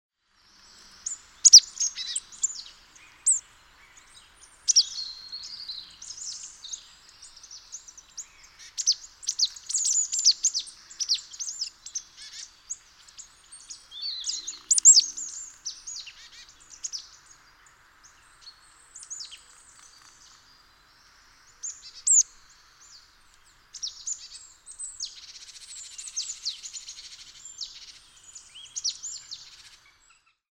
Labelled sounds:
Marsh Tit (Poecile palustris)
- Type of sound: call, flight call
- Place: Bierbeek, Vlaams-Brabant, Vlaanderen, Belgium
- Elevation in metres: 110
- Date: 2021-02-21 09:30